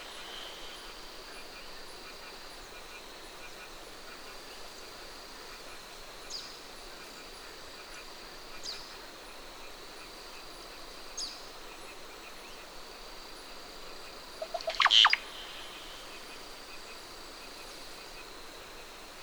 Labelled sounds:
Dusky-green Oropendola (Psarocolius atrovirens)
- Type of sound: song